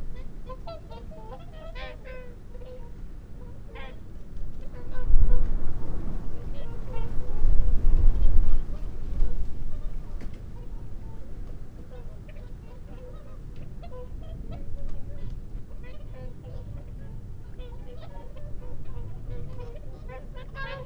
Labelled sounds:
Whooper Swan (Cygnus cygnus)